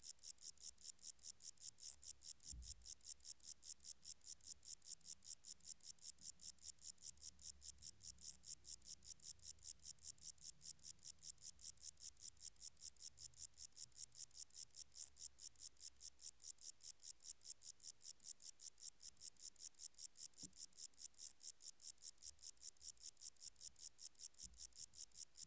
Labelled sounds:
Metrioptera saussuriana
- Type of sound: calling song